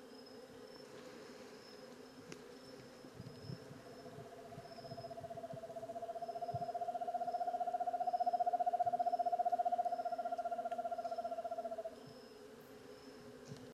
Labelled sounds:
Middle American Screech Owl (Megascops guatemalae)